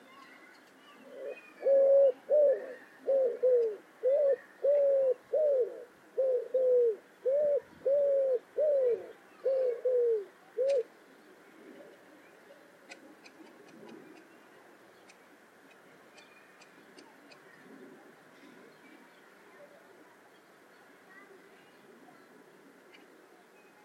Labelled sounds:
Common Wood Pigeon (Columba palumbus)
- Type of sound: call
- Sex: male, uncertain
- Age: adult
- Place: Berlin-Kreuzberg, Germany
- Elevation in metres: 40
- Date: 2022-06-01 10:00
- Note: Typical call of the Common woodpigeon recorded with a hidden recorder in short distance to the bird and supported by an automatic wildlife camera. NR applied